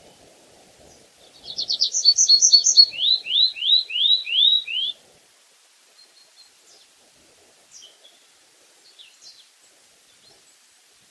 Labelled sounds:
Tree Pipit (Anthus trivialis)
- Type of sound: song